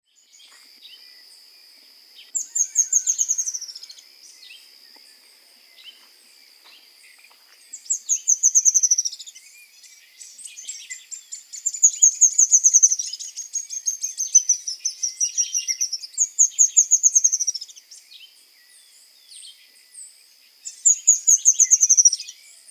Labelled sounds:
Red-faced Spinetail (Cranioleuca erythrops)
- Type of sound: song
- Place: Mindo, Pichincha, Ecuador
- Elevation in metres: 1200
- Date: 2013-12-05 07:01
- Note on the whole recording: Two individuals vocalizing. Habitat: fields, shrubs and secondary forest